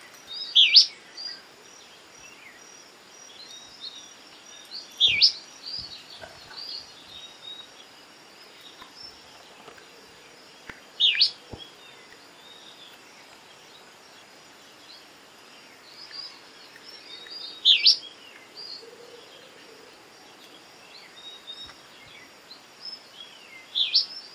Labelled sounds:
Greenish Elaenia (Myiopagis viridicata)
- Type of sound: song
- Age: adult
- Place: Aparecida de Goiânia, Goiás - Serra das areias, Brazil
- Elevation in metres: 1000
- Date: 2020-12-05 5:48